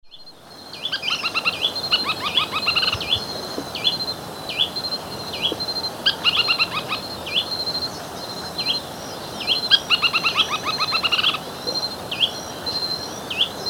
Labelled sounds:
Dark-breasted Spinetail (Synallaxis albigularis)
- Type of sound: song
- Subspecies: albigularis
- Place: Morona-Santiago: e-slope Cord. de Cutucú: Uuntsuants, Ecuador
- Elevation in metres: 560
- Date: 2002-02-01 06:05